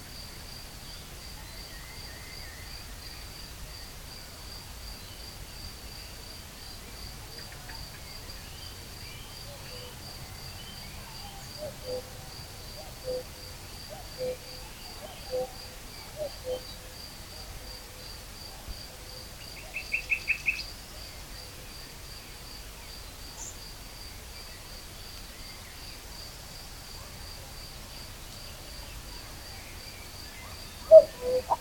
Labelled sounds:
Common Cuckoo (Cuculus canorus)
- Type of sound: song